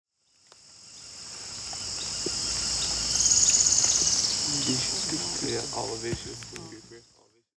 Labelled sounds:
Olivaceous Woodcreeper (Sittasomus griseicapillus)
- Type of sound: song
- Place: La Esmeralda, Santa María Chimalapa, Oaxaca, Mexico
- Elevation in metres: 100
- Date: 2022-11-25 6:18